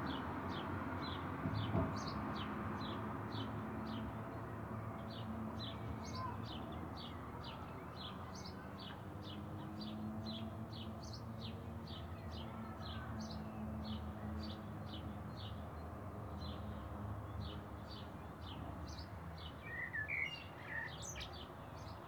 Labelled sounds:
Common Blackbird (Turdus merula)
- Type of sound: song